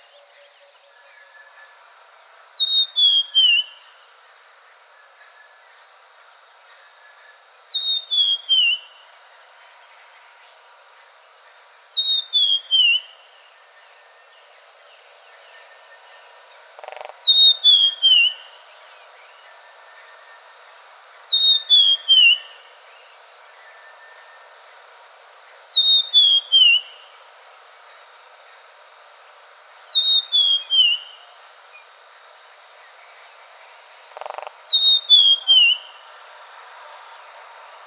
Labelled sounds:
Rufous-naped Lark (Mirafra africana)